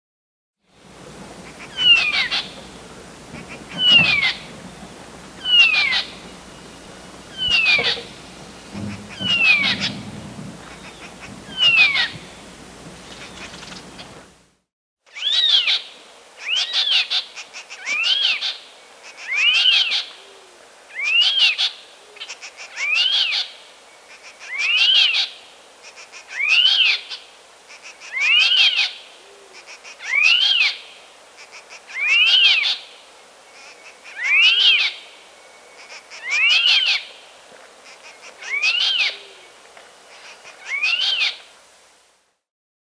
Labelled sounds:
Black-bellied Cuckooshrike (Edolisoma montanum)
- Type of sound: call, duet, song
- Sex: female, male
- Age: adult
- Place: Below Tari Gap, Southern Highlands Province, Papua New Guinea
- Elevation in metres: 2400
- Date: 1993-10-07 07:15